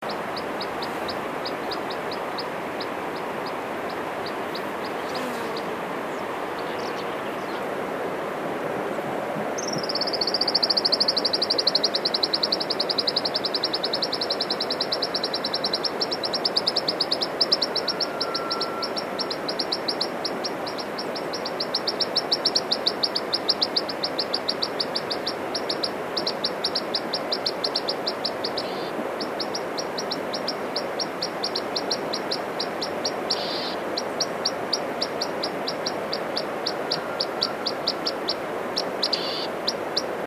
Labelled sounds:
Western Rock Nuthatch (Sitta neumayer)
- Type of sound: call, song
- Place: Tmogvi, Georgia
- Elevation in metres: 1300
- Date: 2013-05-13 08:00